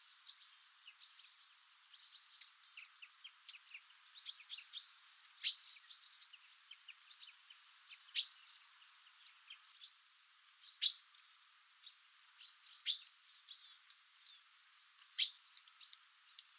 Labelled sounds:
Eurasian Treecreeper (Certhia familiaris)
- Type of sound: call